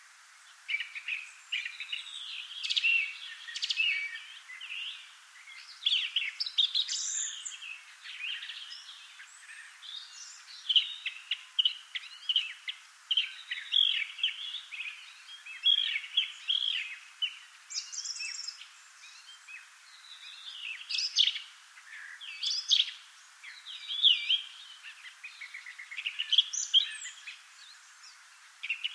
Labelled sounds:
Song Thrush (Turdus philomelos)
- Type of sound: song